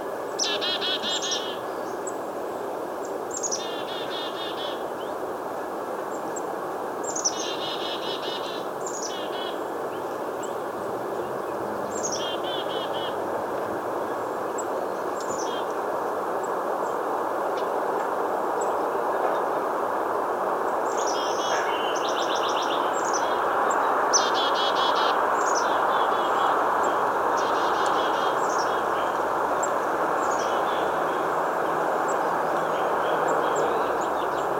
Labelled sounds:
Black-capped Chickadee (Poecile atricapillus)
- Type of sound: call